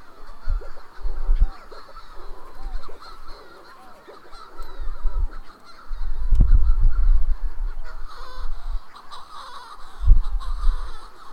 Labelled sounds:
Manx Shearwater (Puffinus puffinus)